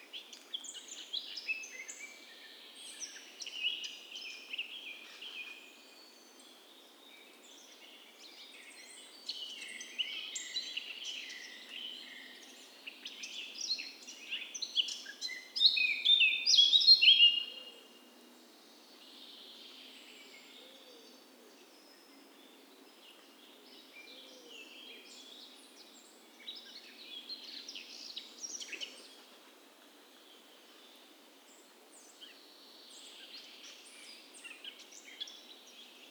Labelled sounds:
Eurasian Blackcap (Sylvia atricapilla)